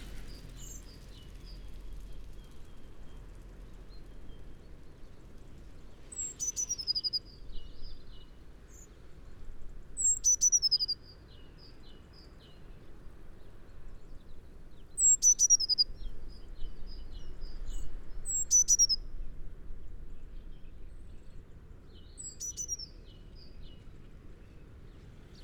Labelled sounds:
Eurasian Blue Tit (Cyanistes caeruleus)
- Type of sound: call